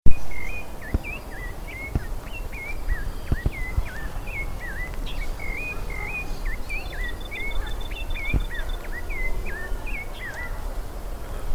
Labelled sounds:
Rufous-bellied Thrush (Turdus rufiventris)
- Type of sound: song
- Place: Brazil Campo Mourão, estado do Paraná., Brazil
- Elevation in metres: 630
- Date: 2010-08-14 18:13